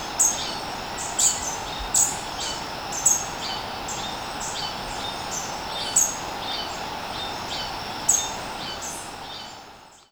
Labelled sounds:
Violet Sabrewing (Campylopterus hemileucurus)
- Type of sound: song